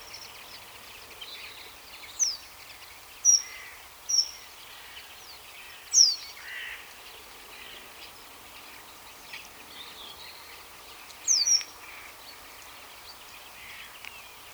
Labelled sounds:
Common Reed Bunting (Emberiza schoeniclus)
- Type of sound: flight call